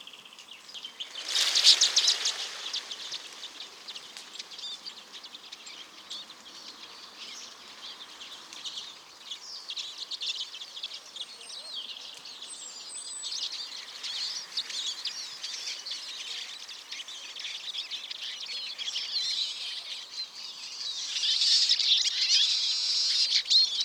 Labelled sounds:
Lesser Redpoll (Acanthis cabaret)